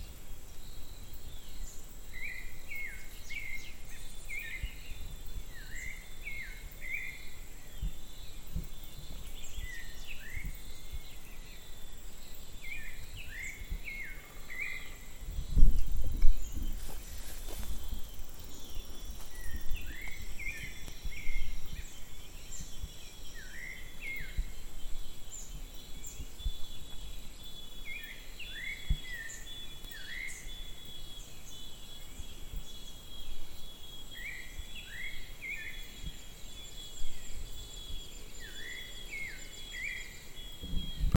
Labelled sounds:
Clay-colored Thrush (Turdus grayi)
- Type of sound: song